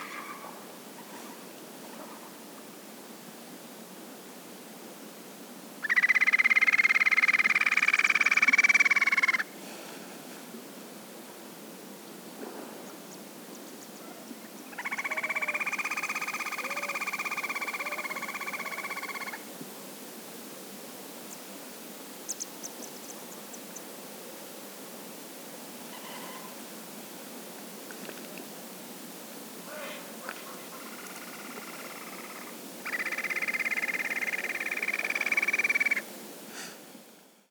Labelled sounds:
Andean Flicker (Colaptes rupicola)